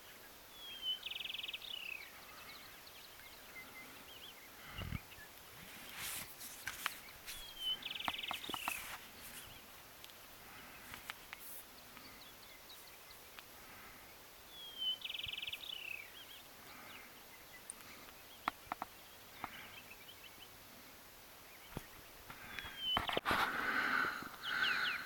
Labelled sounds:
African Rock Pipit (Anthus crenatus)
- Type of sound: song